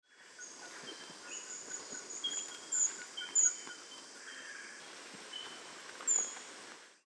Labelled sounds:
African Dwarf Kingfisher (Ispidina lecontei)
- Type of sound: call
- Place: Ankasa NR, Ghana
- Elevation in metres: 100
- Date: 2017-11-08 14:12